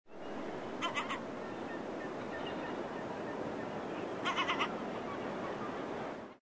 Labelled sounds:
Yellow-legged Gull (Larus michahellis)
- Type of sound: song
- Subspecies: atlantis
- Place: Montaña Clara, Lanzarote, Las Palmas, Canary Islands, Spain
- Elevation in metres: 200
- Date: 2020-02-02 06:00